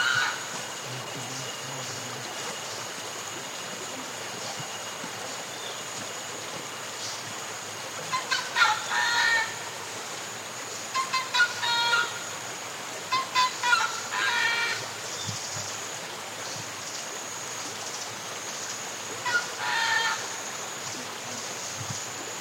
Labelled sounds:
Red-throated Caracara (Ibycter americanus)
- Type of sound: call